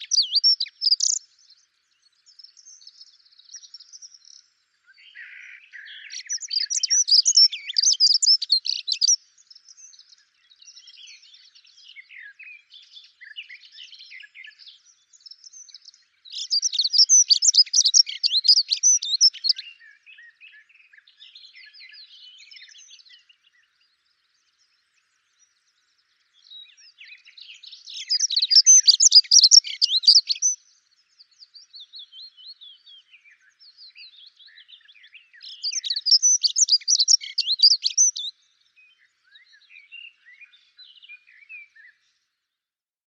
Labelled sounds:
Dunnock (Prunella modularis)